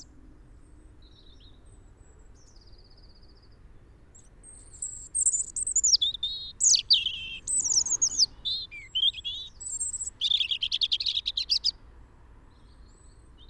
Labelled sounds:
European Robin (Erithacus rubecula)
- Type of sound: song